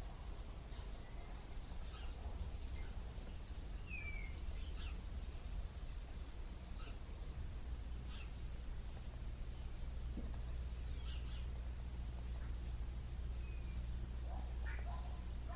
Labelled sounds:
Spotless Starling (Sturnus unicolor)